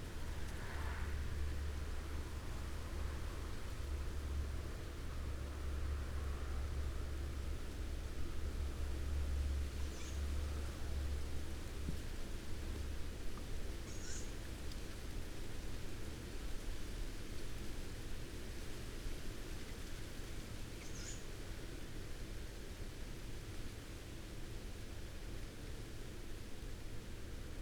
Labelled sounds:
Tawny Owl (Strix aluco)
- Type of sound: call